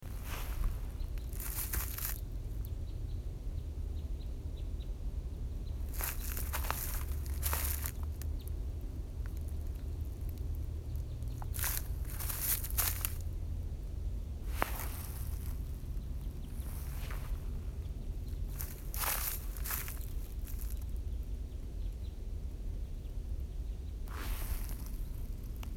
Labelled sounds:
Red Crossbill (Loxia curvirostra)
- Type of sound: call
- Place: Moose Hill Wildlife Sanctuary, Sharon, Norfolk County, Massachusetts, United States
- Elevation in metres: 110
- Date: 2018-11-23 7:30
- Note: I moved the phone around while recording the calls -- unfortunately the move of the phone is quite loud Thanks to Nathan P for the ID